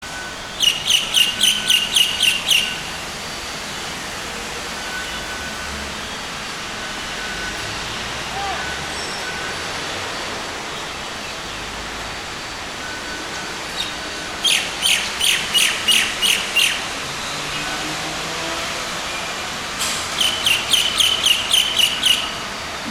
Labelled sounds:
Crested Myna (Acridotheres cristatellus)
- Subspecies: formosanus
- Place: MRT Shipai Station, Taipei City, Taiwan
- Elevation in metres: 10
- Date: 2012-07-06 10:04